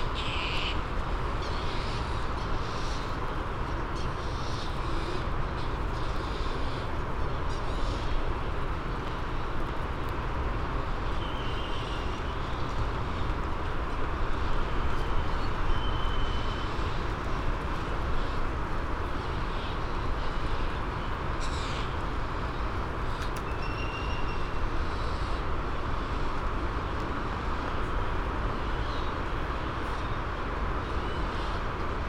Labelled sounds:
Bonin Petrel (Pterodroma hypoleuca)